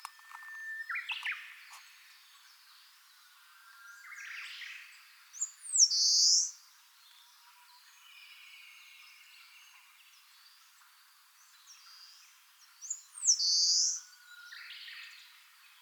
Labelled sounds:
Eastern Crowned Warbler (Phylloscopus coronatus)
- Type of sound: song
- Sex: male
- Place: Hokkaido (near Hamanaka), Akkeshi-gun, Hokkaido, Japan
- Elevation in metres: 10
- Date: 2019-05-23 07:12